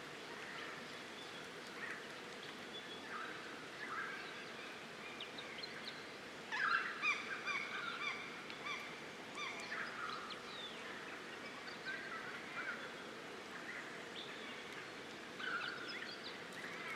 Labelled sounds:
Noisy Friarbird (Philemon corniculatus)